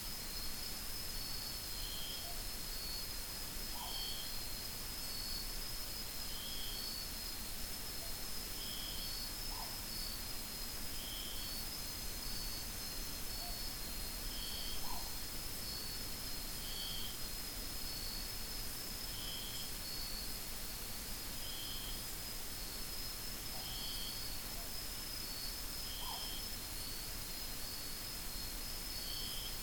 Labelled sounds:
Luzon Hawk-Owl (Ninox philippensis)
- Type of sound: call